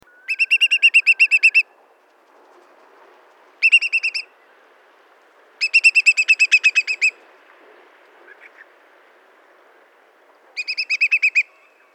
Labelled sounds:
Hudsonian Whimbrel (Numenius hudsonicus)
- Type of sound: call
- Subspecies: hudsonicus
- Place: Estero Caulin, Chiloe Island, X Region, Chile
- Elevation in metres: 0
- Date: 2010-02-05 15:25
- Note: call from a flushing bird